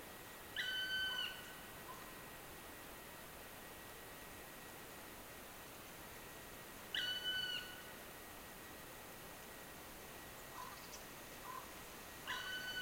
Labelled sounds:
Black Woodpecker (Dryocopus martius)
- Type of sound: call
- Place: Dubrava, Brescki rajon, Brest Region, Belarus
- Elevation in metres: 160
- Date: 2021-10-08 16:23